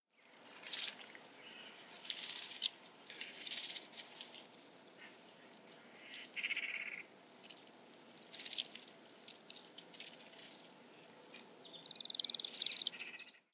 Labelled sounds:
Bohemian Waxwing (Bombycilla garrulus)
- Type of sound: call
- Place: Umeå stad, Västerbottens län, Sweden
- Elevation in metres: 10
- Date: 2022-01-09 10:00